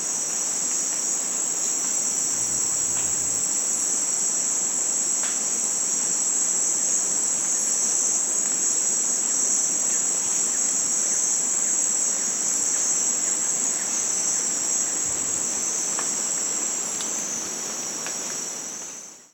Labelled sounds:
Grey Antbird (Cercomacra cinerascens)